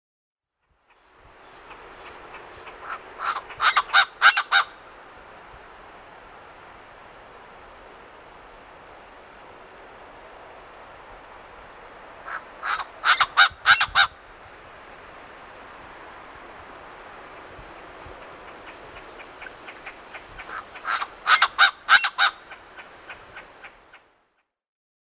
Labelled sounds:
East Brazilian Chachalaca (Ortalis araucuan)
- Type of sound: Song
- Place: Parque Municipal de Mucugê, Mucugê, Bahia., Brazil
- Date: 2005-12-18 15:00